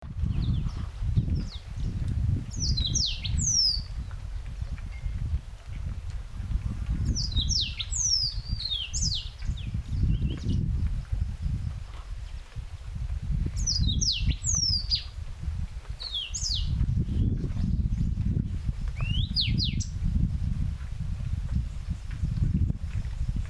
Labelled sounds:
Yellow-fronted Canary (Crithagra mozambica)
- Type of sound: song
- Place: Mountain Yacht Club, Haenertsburg, Limpopo, South Africa
- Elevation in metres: 1400
- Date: 2022-02-07 07:00